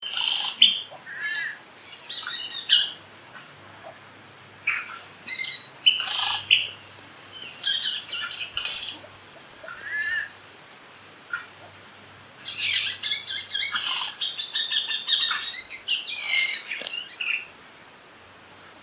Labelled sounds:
Yellow-rumped Cacique (Cacicus cela)
- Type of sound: song
- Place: Araguaína, State of Tocantins Campus UFT, Brazil
- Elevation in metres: 260
- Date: 2019-07-18 15:43